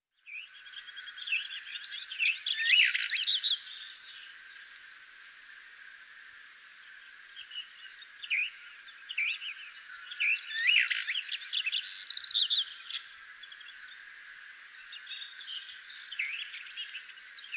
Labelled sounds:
Highland Elaenia (Elaenia obscura)
- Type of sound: dawn song
- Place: Apaya-Andamarca road, Junín, Peru
- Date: 2008-08-06 06:00
- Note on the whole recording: ID certainty 90%. (Archiv. tape 537 side A track 175 seq. A)